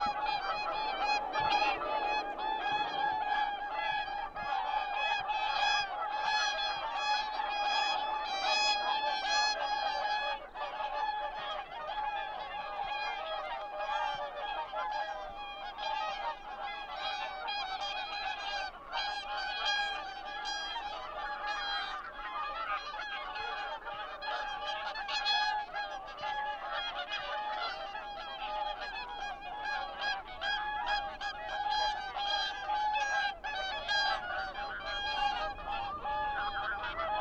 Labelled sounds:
Whooper Swan (Cygnus cygnus)
- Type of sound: call
- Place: Degernäs, Umeå, Västerbottens län, Sweden
- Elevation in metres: 10
- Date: 2017-04-17 14:30